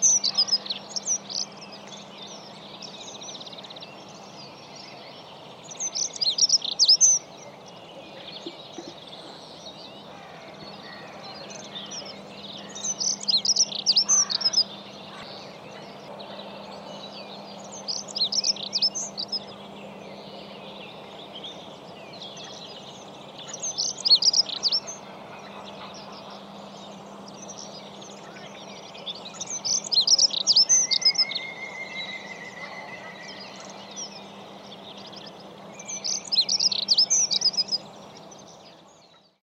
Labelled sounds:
Dunnock (Prunella modularis)
- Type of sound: male singing two different tunes